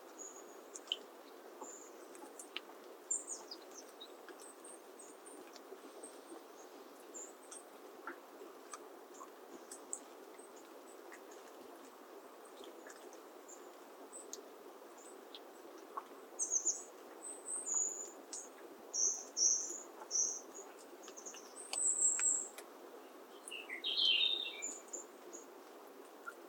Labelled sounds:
Common Firecrest (Regulus ignicapilla)